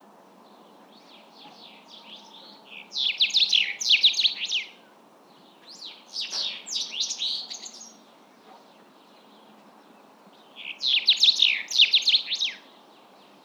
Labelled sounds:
House Bunting (Emberiza sahari)
- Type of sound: song
- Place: Tinghir, Tinghir Province, Drâa-Tafilalet, Morocco
- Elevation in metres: 1300
- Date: 2024-03-11 11:30